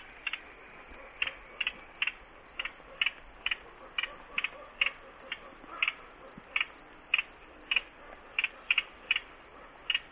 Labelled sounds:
Gray's Grasshopper Warbler (Helopsaltes fasciolatus)